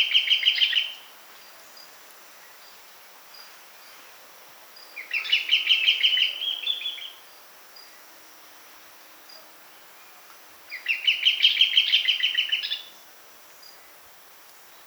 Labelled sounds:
Dusky Antbird (Cercomacroides tyrannina)
- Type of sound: song